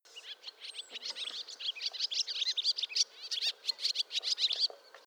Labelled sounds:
Barn Swallow (Hirundo rustica)
- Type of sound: flight call
- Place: Écouflant, Maine-et-Loire, Pays de la Loire, France
- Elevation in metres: 30
- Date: 2020-07-19 12:00
- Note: With noise made by my mother in law